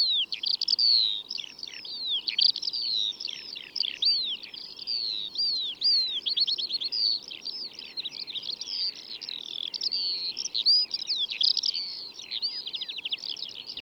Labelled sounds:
Eurasian Skylark (Alauda arvensis)
- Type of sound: song